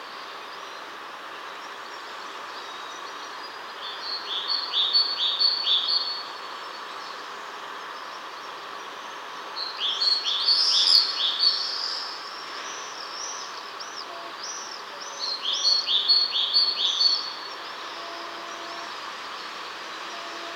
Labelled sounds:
Great Tit (Parus major)
- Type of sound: call
- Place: Plaça Vila VNG - Catalunya, Spain
- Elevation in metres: 20
- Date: 2021-05-05 06:19